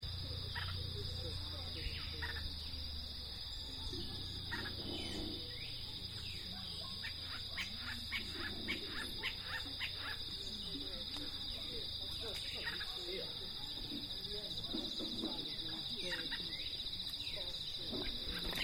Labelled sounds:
Jet Antbird (Cercomacra nigricans)
- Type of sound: call, song
- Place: Laguna Tabacal, Colombia
- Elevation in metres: 1285
- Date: 2012-02-18 7:00